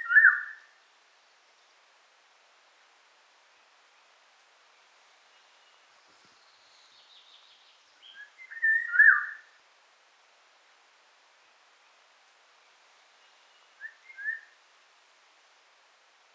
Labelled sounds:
Eurasian Golden Oriole (Oriolus oriolus)
- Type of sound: song